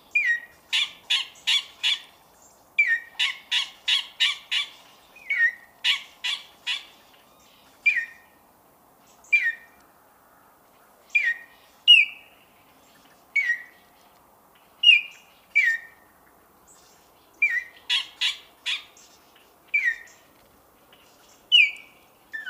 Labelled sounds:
Altamira Oriole (Icterus gularis)
- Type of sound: call